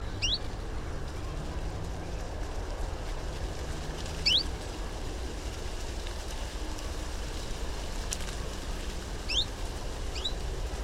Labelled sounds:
Common Chiffchaff (Phylloscopus collybita)
- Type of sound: call
- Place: Valle du Gesvres entre pont de Massigné y Pont de Forges, La Chapelle-sur-Erdre, Loire-Atlantique, Pays de la Loire, France
- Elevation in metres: 10
- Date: 2016-10-11 09:30
- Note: wildtronics mono amplified DR05 typical calls